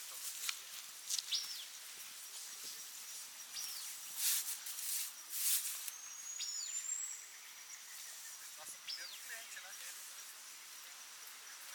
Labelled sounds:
Bare-faced Curassow (Crax fasciolata)
- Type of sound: call
- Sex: male
- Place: near C.R.A.S., Campo Grande, Mato Grosso do Sul, Brazil
- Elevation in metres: 650
- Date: 2017-04-08 07:30
- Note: Recording edited. Free-ranging bird acting tame near the CRAS forest reserve